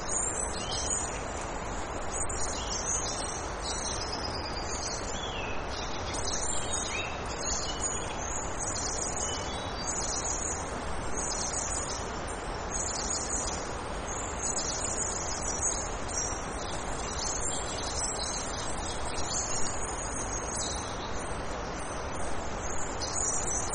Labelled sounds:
Ochre-breasted Tanager (Chlorothraupis stolzmanni)